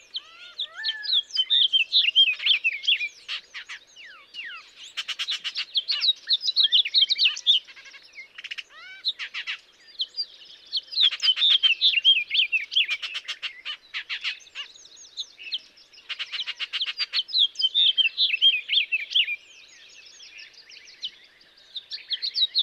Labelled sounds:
Bullock's Oriole (Icterus bullockii)